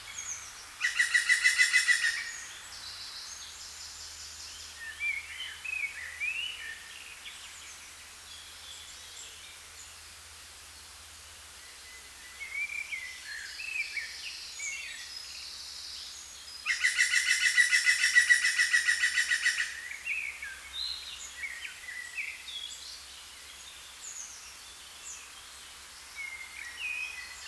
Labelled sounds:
European Green Woodpecker (Picus viridis)
- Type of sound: song
- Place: Galez, Hautes-Pyrénées, Occitanie, France
- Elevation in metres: 480
- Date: 2021-05-12 06:17